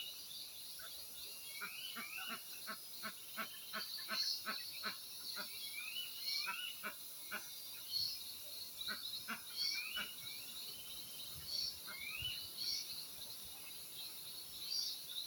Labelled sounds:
Boat-billed Heron (Cochlearius cochlearius)
- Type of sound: song
- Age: adult
- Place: El Valle de Antón, Coclé Province, Panama
- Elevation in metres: 600
- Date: 2022-05-03 06:32